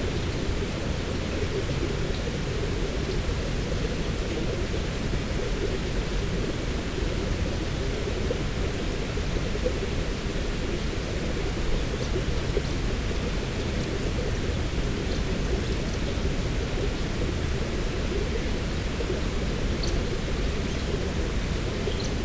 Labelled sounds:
Eurasian Woodcock (Scolopax rusticola)